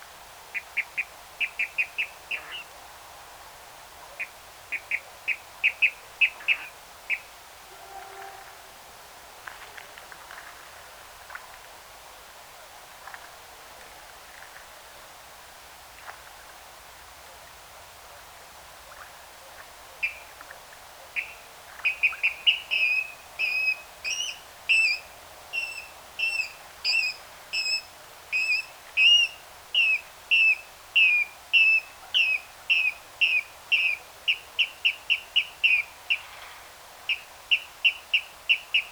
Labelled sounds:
Water Rail (Rallus aquaticus)
- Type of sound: song